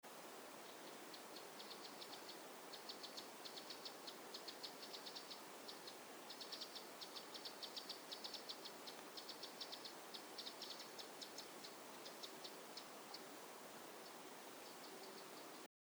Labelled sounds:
Eurasian Wren (Troglodytes troglodytes)
- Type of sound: call
- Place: Bobingen / Schwettinger -in Bayern, Germany
- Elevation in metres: 516
- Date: 2018-11-09